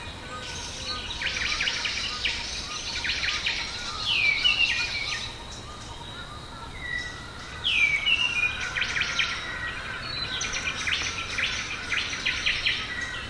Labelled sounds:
Spotted Ground Thrush (Geokichla guttata)
- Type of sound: song